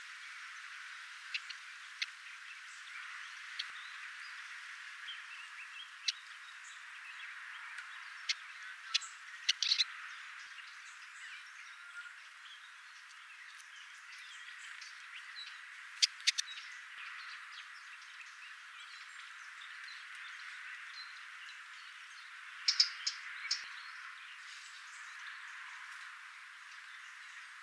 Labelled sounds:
Eurasian Siskin (Spinus spinus)
- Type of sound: call
- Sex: male
- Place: Via Tiglio Trattoria (near Caccialupi), Provincia di Lucca, Toscana, Italy
- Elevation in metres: 20
- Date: 2014-12-30 13:00